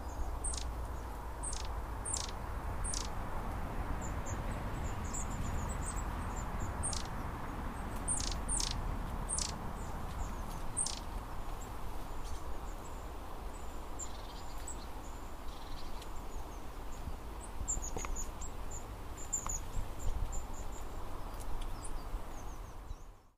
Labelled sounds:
Long-tailed Tit (Aegithalos caudatus)
- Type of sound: call